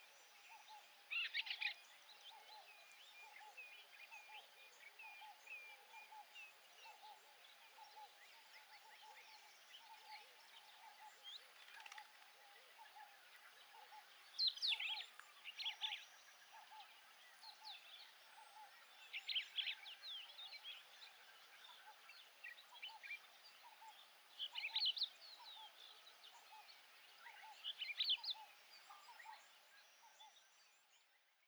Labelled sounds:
Crested Lark (Galerida cristata)
- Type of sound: song